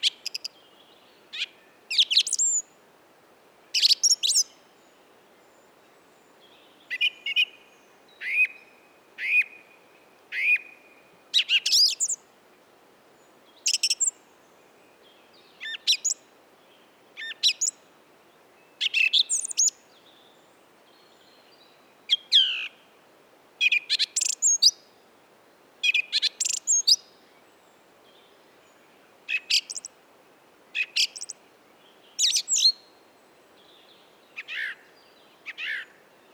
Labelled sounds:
Song Thrush (Turdus philomelos)
- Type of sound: song